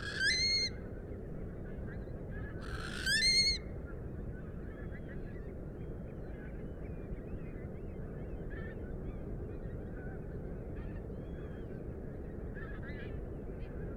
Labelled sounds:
Pink-footed Goose (Anser brachyrhynchus)